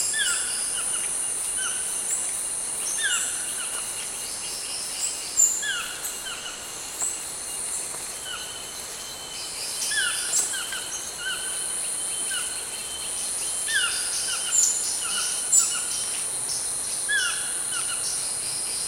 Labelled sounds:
Yellow-throated Toucan (Ramphastos ambiguus)
- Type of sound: song
- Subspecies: abbreviatus
- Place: Reserva Natural Cañon del Río Claro “ El Refugio”, Antioquia, Colombia
- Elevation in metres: 440
- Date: 2018-07-24 14:41